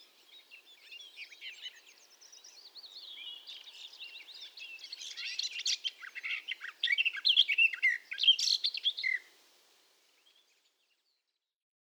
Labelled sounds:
Eurasian Blackcap (Sylvia atricapilla)